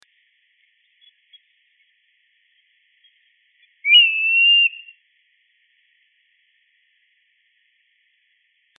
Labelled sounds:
Grey Plover (Pluvialis squatarola)
- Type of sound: flight call
- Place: Skvallerhamnsudden, Arholma, Sweden
- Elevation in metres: 0
- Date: 2021-10-03 06:10